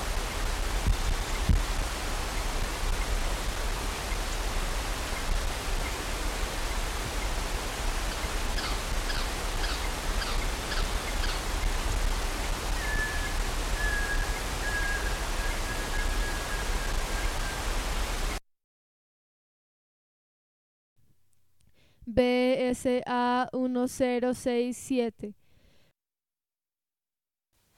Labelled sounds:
Andean Pygmy Owl (Glaucidium jardinii)